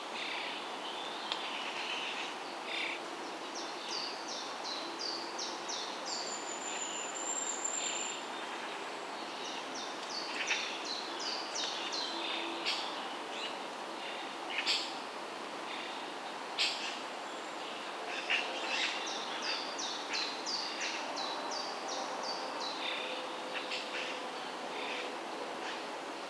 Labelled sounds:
Common Starling (Sturnus vulgaris)